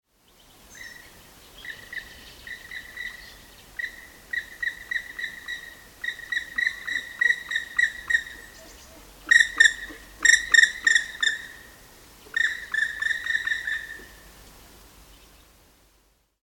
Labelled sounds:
Black Woodpecker (Dryocopus martius)
- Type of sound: flight call
- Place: Kallerö, Östhammar, Uppland, Sweden
- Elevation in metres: 10
- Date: 2017-10-07 07:00